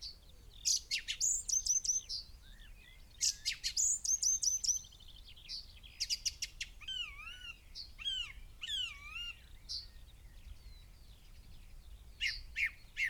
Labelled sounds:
Song Thrush (Turdus philomelos)
- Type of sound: song